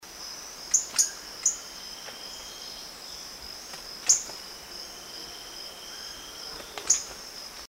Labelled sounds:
Slate-colored Grosbeak (Saltator grossus)
- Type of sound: call
- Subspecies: saturatus
- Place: La Tirimbina Lodge, Costa Rica
- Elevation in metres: 160
- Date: 2014-01-11 09:30